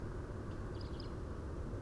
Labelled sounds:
Eurasian Skylark (Alauda arvensis)
- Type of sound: nocturnal flight call
- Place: Saint-Junien, Haute-Vienne, Nouvelle-Aquitaine, France
- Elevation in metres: 220
- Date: 2021-10-07 01:44